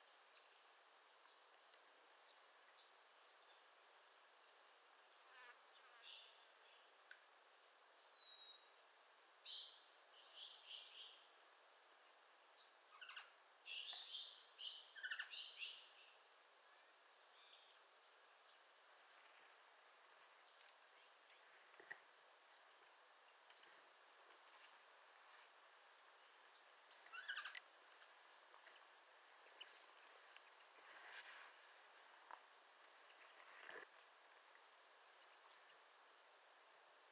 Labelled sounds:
Eared Quetzal (Euptilotis neoxenus)